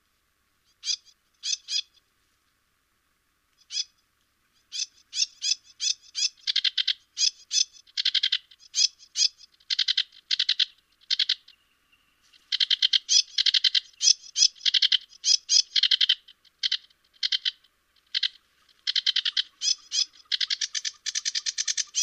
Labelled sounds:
Sedge Warbler (Acrocephalus schoenobaenus)
- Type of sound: song